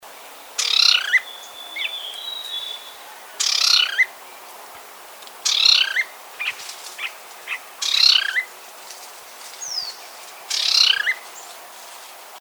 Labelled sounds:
Speckle-breasted Wren (Pheugopedius sclateri)
- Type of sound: call
- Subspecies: paucimaculatus
- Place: Ecuador Cerro Blanco Reserva, Guayas, Ecuador
- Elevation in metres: 100
- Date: 2002-01-07 16:00